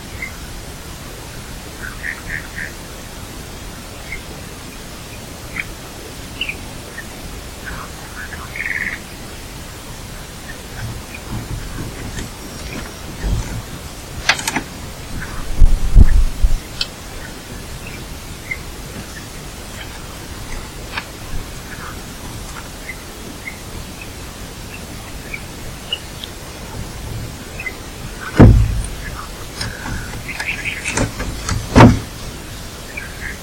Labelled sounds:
Greater Swamp Warbler (Acrocephalus rufescens)
- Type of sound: call